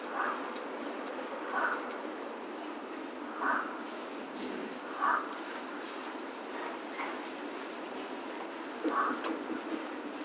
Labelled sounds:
Rook (Corvus frugilegus)
- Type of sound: call